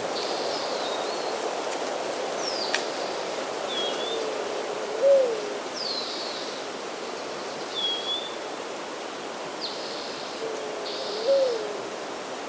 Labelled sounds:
Mourning Dove (Zenaida macroura)
- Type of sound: call